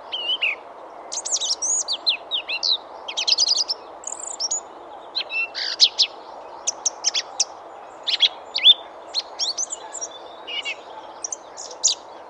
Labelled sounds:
Song Thrush (Turdus philomelos)